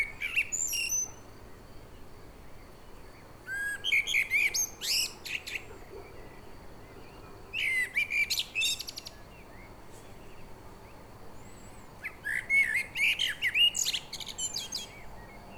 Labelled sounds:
Common Blackbird (Turdus merula)
- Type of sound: song
- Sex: male
- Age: adult
- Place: Bratislava, Bratislava IV, Bratislava Region, Slovakia
- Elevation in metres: 140
- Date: 2023-06-01 20:30
- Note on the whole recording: the end of gardens, clear sky, +25 degrees Celsius, no wind